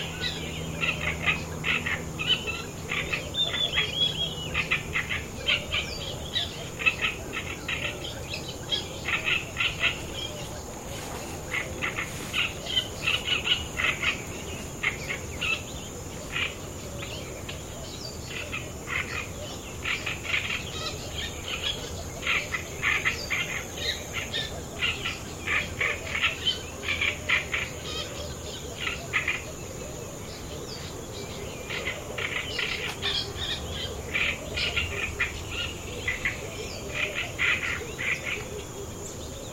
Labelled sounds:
Great Reed Warbler (Acrocephalus arundinaceus)
- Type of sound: song